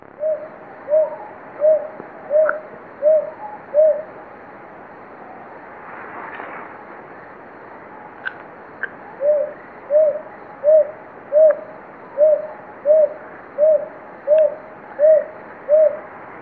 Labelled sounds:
Northern Boobook (Ninox japonica)
- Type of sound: song
- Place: Amami Forestpolis Park, Kagoshima, Japan
- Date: 2018-05-17 20:20